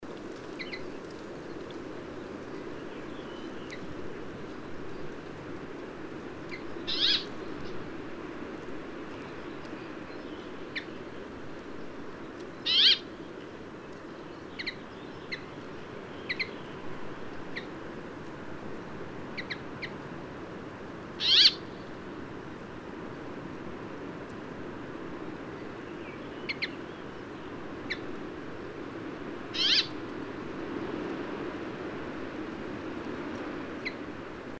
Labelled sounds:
Brambling (Fringilla montifringilla)
- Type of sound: call
- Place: Erdenesant, Mongolia
- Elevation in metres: 1430
- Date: 2013-05-22 18:15